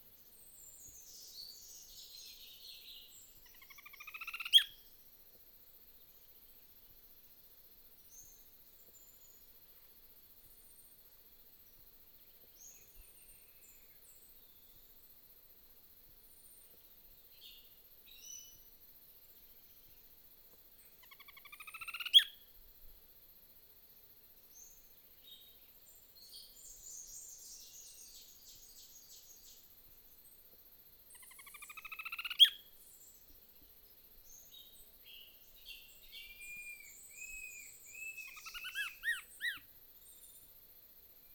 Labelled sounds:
Greyish Mourner (Rhytipterna simplex)
- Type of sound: song
- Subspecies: simplex
- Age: adult
- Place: Poções, State of Bahia, Brazil
- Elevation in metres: 950
- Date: 2023-03-03 7:00